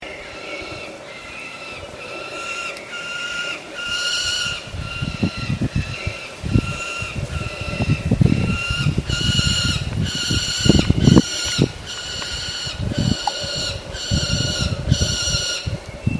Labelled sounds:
Peregrine Falcon (Falco peregrinus)
- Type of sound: call
- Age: juvenile
- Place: Woluwe-Saint-Pierre, Brussels, Belgium
- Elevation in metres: 50
- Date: 2014-06-15 07:25